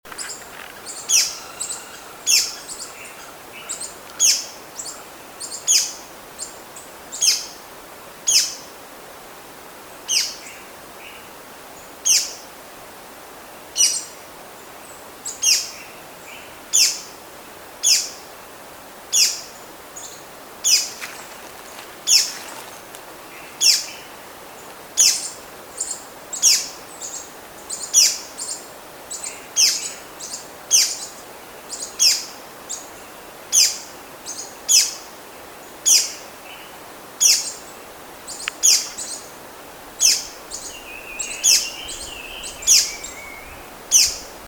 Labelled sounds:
Buff-browed Foliage-gleaner (Syndactyla rufosuperciliata)
- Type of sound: call
- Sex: female
- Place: Itamonte, Itamonte, Minas Gerais, Brazil
- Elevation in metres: 1700
- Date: 2015-02-11 12:40